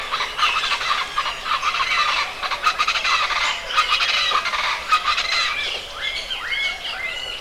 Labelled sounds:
White-bellied Chachalaca (Ortalis leucogastra)
- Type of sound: dawn chorus
- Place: Puerto Arista, Chiapas, Mexico
- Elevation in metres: 0
- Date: 2001-03-17 06:30
- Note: ID certainty 100%. (Archiv. tape 123 side B track 10 seq. A)